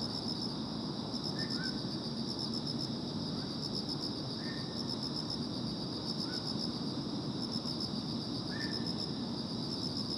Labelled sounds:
Black-crowned Night Heron (Nycticorax nycticorax)